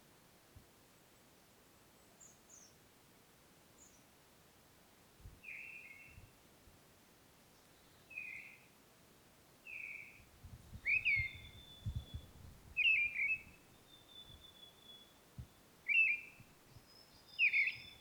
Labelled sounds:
Mistle Thrush (Turdus viscivorus)
- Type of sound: song